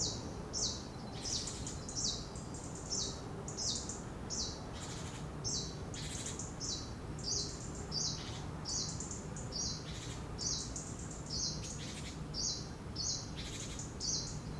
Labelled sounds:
Greenish Warbler (Phylloscopus trochiloides)
- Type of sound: call